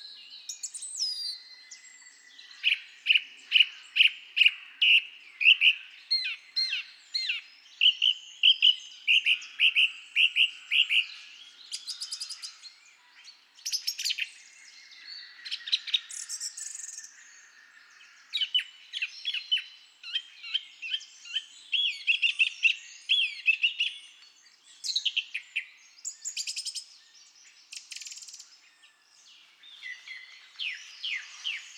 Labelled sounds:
Song Thrush (Turdus philomelos)
- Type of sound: song